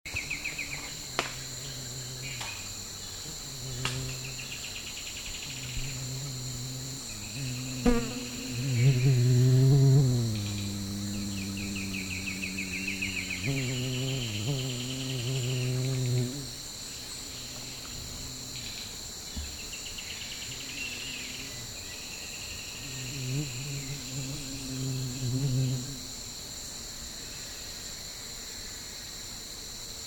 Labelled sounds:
Pygmy Antwren (Myrmotherula brachyura)